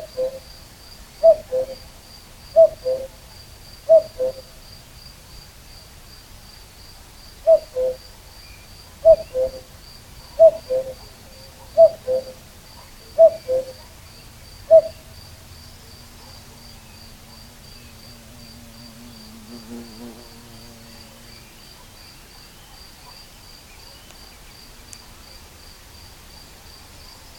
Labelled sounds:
Common Cuckoo (Cuculus canorus)
- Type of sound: song